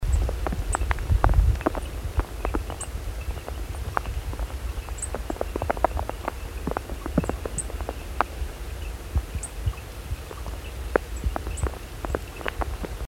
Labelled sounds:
Black-backed Bush Tanager (Urothraupis stolzmanni)
- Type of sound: call, contact call
- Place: Morona-Santiago: Quebrada Galgalán, Ecuador
- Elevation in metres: 3500
- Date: 2006-09-11 12:30